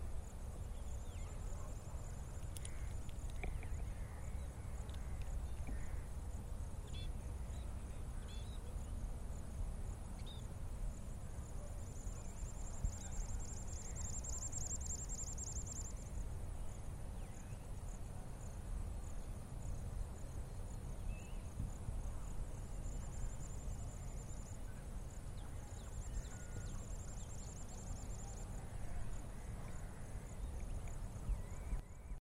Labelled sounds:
Jerdon's Bush Lark (Mirafra affinis)
- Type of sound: song